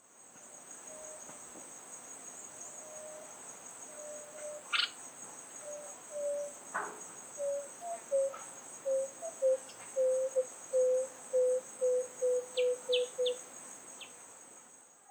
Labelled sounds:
Black-billed Wood Dove (Turtur abyssinicus)
- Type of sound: song
- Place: Kantène, Ziguinchor, Casamance, Senegal
- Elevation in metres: 20
- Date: 2019-01-18 18:00